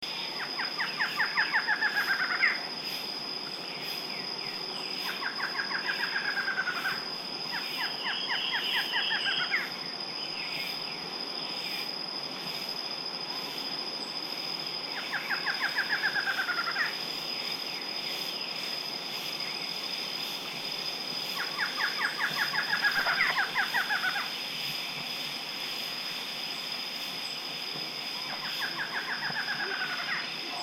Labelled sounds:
Barred Antshrike (Thamnophilus doliatus)
- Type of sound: song
- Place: Três Lagoas, Mato Grosso do Sul, Brazil
- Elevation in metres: 320
- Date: 2016-10-22 07:00